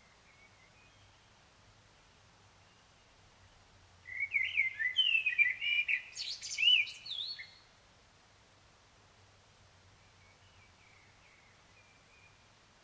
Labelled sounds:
Common Blackbird (Turdus merula)
- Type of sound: song